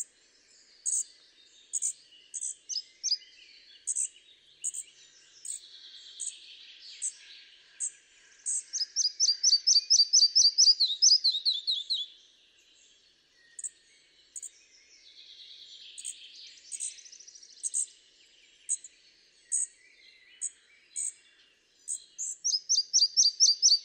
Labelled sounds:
Red-breasted Flycatcher (Ficedula parva)
- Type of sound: song